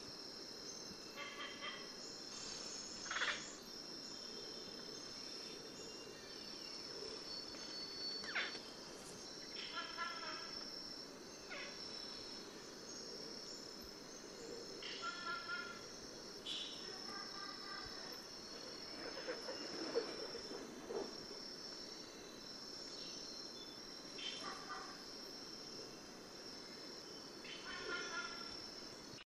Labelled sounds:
Western Parotia (Parotia sefilata)
- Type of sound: call